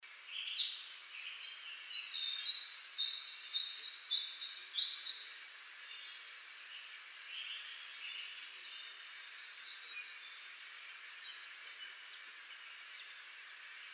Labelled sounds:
Tawny-throated Leaftosser (Sclerurus mexicanus)
- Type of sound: song
- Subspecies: mexicanus
- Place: Canada Honda, near El Triunfo, Chiapas, Mexico
- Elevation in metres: 1400
- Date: 2015-03-27 07:56